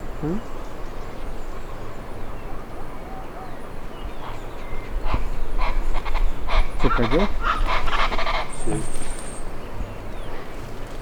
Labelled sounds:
Colombian Chachalaca (Ortalis columbiana)
- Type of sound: song
- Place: Reserva Natural Los Ariscos, Pitalito, Huila, Colombia
- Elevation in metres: 1900
- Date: 2019-06-16 07:46